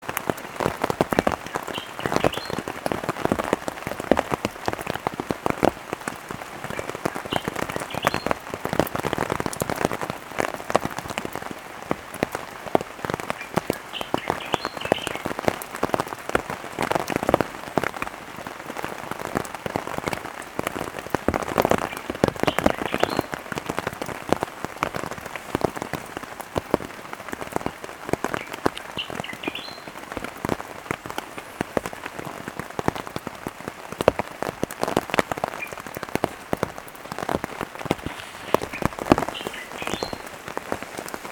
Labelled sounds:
Gray's Grasshopper Warbler (Helopsaltes fasciolatus)
- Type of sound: song
- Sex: male
- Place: Khasanskiy rayon, Primorskiy kray, Russian Federation
- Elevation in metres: 0
- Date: 2015-05-26 04:30